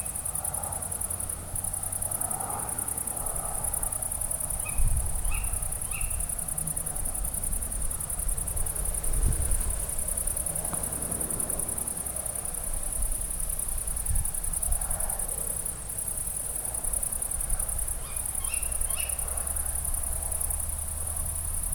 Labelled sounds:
Tawny Owl (Strix aluco)
- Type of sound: flight call